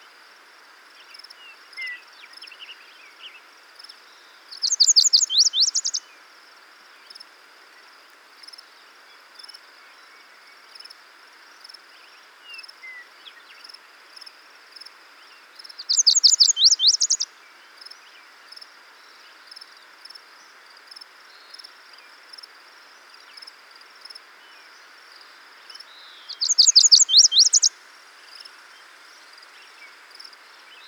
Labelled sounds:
Lazuli Bunting (Passerina amoena)
- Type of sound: song